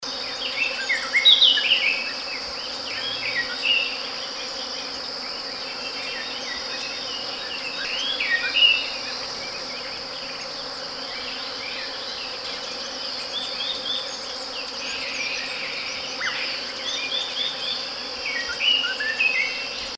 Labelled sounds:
Rwenzori Hill Babbler (Sylvia atriceps)
- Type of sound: song
- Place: Mount Oku, Bamenda Highlands, Cameroon
- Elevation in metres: 2500
- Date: 2012-04-04
- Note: you can hear all the bees which was a feature of the area, we saw many hives in the trees. Black head on these birds was clearly visible in this section of Cameroon